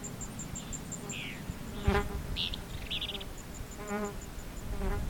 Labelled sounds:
Plain-crested Elaenia (Elaenia cristata)
- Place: Ciudad de Piedra, Colombia
- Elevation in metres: 300
- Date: 2019-08-17 14:56